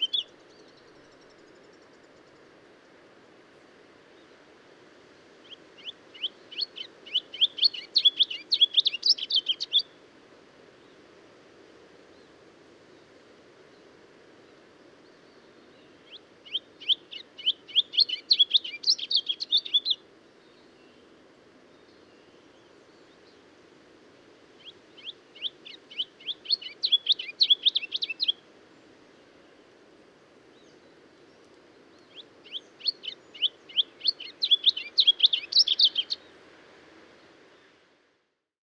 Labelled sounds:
Chiriqui Yellowthroat (Geothlypis chiriquensis)
- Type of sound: song